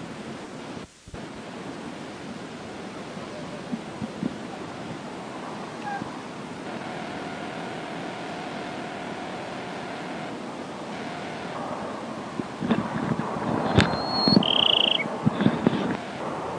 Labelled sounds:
African Rock Pipit (Anthus crenatus)
- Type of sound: song